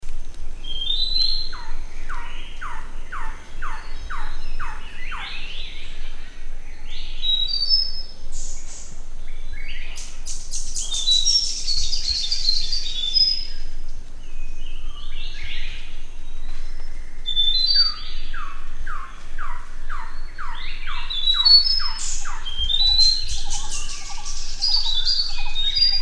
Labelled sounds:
Yellow-bellied Warbler (Abroscopus superciliaris)
- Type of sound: call, song
- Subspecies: superciliaris
- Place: Seima Biodiversity Conservation Area - trails behind HQ, Cambodia
- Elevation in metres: 140
- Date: 2012-04-17 05:55
- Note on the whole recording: Natural calls and song. In degraded forest dominated by tall bamboo. Probably same bird as on XC97836